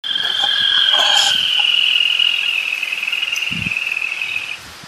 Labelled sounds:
Rufous-sided Crake (Laterallus melanophaius)
- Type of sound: song
- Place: Santa Rita do Novo Destino, Goiás, Chácara Jayrson, Brazil
- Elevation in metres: 500
- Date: 2018-06-30 11:09